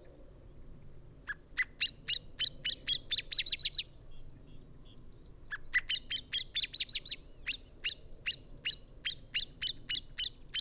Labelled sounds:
Common Blackbird (Turdus merula)